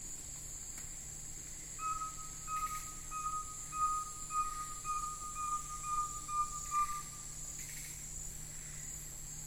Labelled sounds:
Rusty-belted Tapaculo (Liosceles thoracicus)
- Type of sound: song
- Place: P. N. Yasuni, rio Napo, Sucumbios, Orellana, Ecuador
- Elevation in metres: 225
- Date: 2011-04-21 9:11
- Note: Natural song. Distance to mic. 12m, seen singing from forest floor